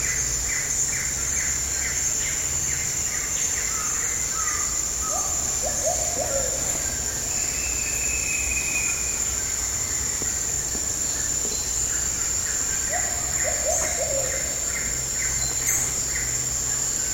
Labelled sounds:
Black-throated Trogon (Trogon rufus)
- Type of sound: song
- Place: Moju, Para, Brazil
- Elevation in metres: 40
- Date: 2013-09-29 07:00
- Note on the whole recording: in selectively-logged primary forest